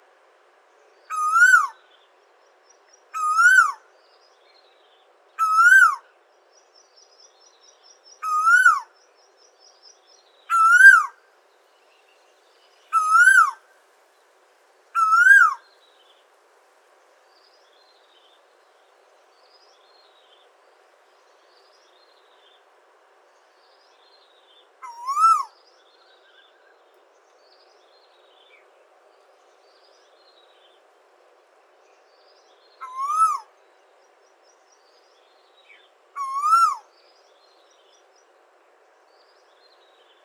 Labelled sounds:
Asian Koel (Eudynamys scolopaceus)
- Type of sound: song
- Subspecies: chinensis
- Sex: male
- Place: San Tin Fishponds, New Territories, Hong Kong, China
- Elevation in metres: 5
- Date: 2020-05-07 07:30
- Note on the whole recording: At 20m distance in area of fish ponds. 8dB NR, 24dB HP 600Hz